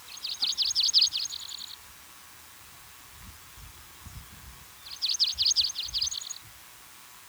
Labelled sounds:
Ochre-breasted Pipit (Anthus nattereri)
- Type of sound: song
- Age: adult
- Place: Carrancas, State of Minas Gerais, Brazil
- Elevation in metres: 1100
- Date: 2021-11-20 11:30